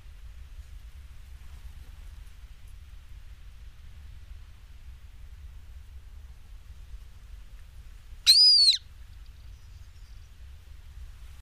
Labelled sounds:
Montagu's Harrier (Circus pygargus)
- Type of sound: call